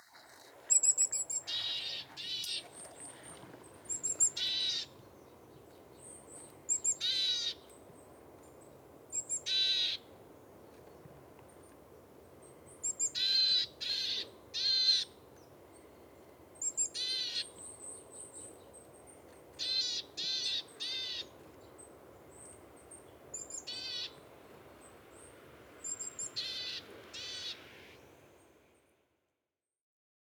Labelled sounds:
Willow Tit (Poecile montanus)
- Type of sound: song
- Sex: male
- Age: adult
- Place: Høsbjør, Ringsaker, County of Hedmark, Norway
- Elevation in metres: 150
- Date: 2022-10-30 12:34